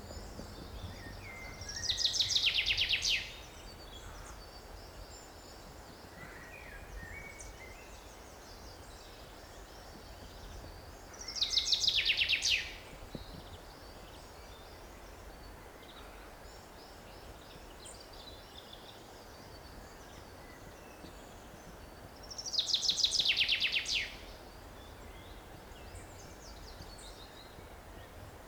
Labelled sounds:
Common Chaffinch (Fringilla coelebs)
- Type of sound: song